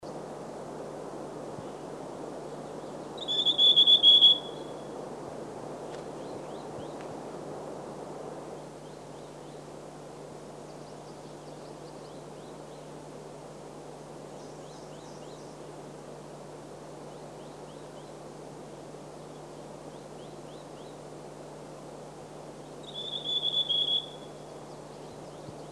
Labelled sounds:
Rufous Sibia (Heterophasia capistrata)
- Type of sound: song
- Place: Surke, Nepal
- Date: 2005-03-23